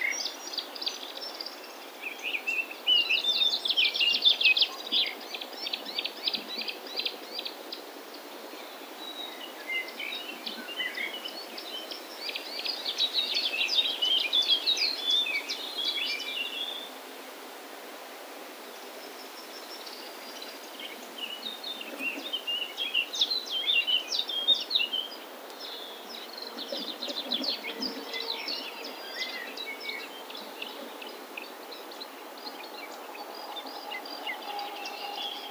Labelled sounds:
Marsh Warbler (Acrocephalus palustris)